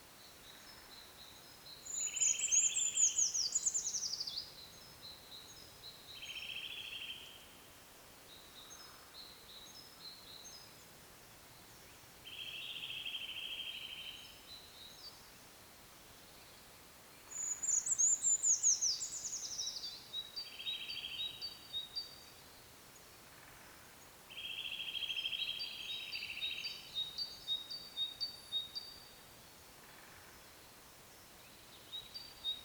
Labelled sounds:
Eurasian Treecreeper (Certhia familiaris)